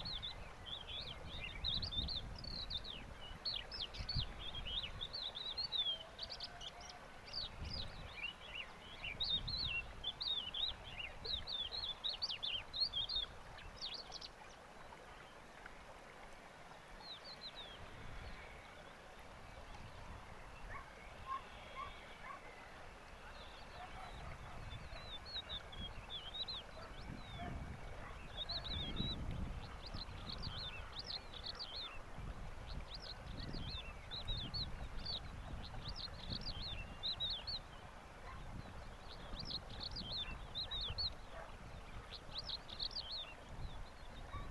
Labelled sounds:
Crested Lark (Galerida cristata)